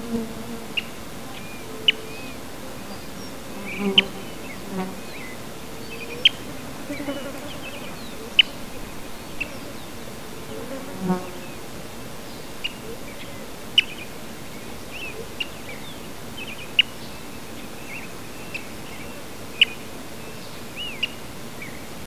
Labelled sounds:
Pearly-vented Tody-Tyrant (Hemitriccus margaritaceiventer)
- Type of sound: call